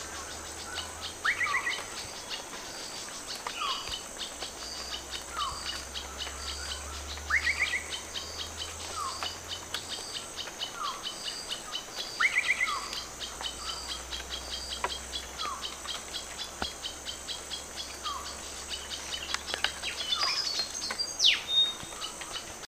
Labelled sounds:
White-bellied Thicket Fantail (Rhipidura leucothorax)
- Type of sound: response to playback